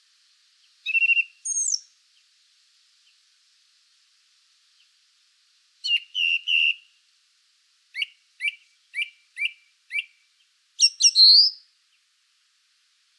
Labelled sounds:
Song Thrush (Turdus philomelos)
- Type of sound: song